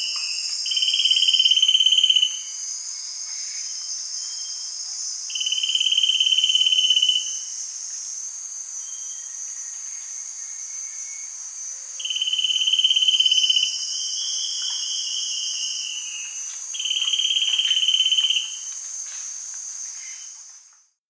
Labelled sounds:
Trilling Gnatwren (Ramphocaenus melanurus)
- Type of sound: song
- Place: Sani Lodge, Sucumbíos, Ecuador
- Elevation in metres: 240
- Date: 2019-06-07 16:00